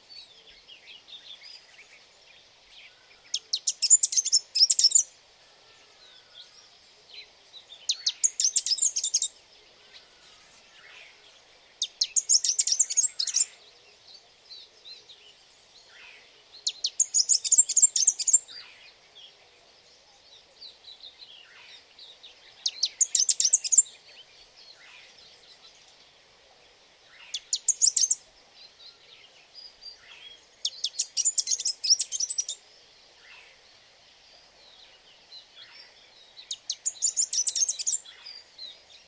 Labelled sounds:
Red-chested Sunbird (Cinnyris erythrocercus)
- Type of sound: song